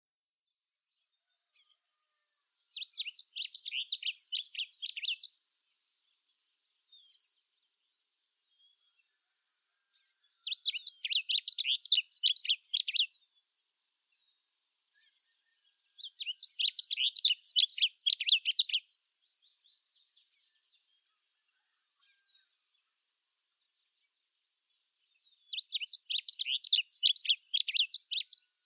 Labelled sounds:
Blue Grosbeak (Passerina caerulea)
- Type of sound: song
- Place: San Augustin Etla, camino al bosque, Mexico
- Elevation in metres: 1900
- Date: 2013-08-13 14:00